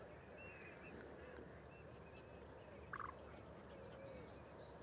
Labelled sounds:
Common Moorhen (Gallinula chloropus)
- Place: Breuil-Magné, Charente-Maritime, Nouvelle-Aquitaine, France
- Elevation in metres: 0
- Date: 2020-12-09 10:00